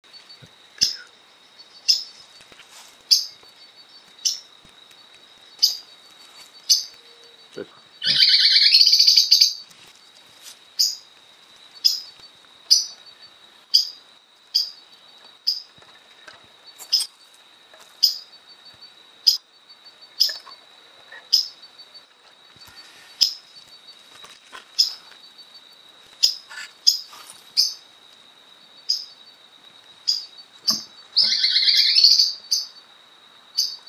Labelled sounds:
Rufous-breasted Leaftosser (Sclerurus scansor)
- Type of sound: song
- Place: Silvânia, Goiás, Floresta Nacional de Silvânia., Brazil
- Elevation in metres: 950
- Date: 2018-09-30 6:44